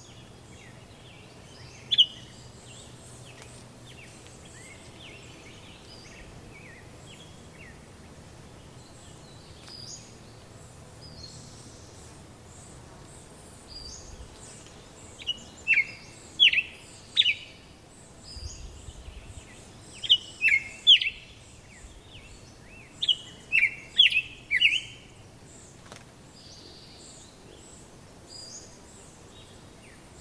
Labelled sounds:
Black-headed Grosbeak (Pheucticus melanocephalus)